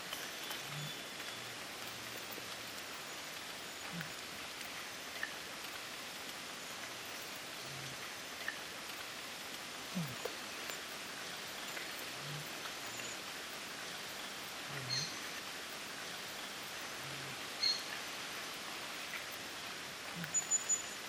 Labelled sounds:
Razor-billed Curassow (Mitu tuberosum)
- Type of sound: song
- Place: Cidelândia, Reserva da Suzano, Maranhão: BR, Brazil
- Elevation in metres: 320
- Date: 2022-12-03 7:09